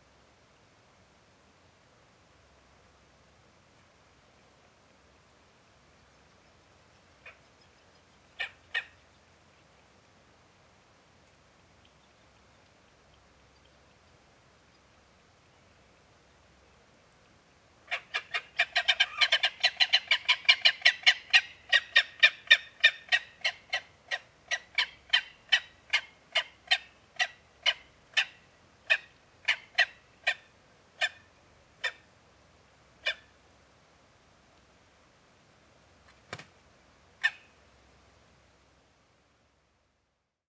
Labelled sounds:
Gyrfalcon (Falco rusticolus)
- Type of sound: call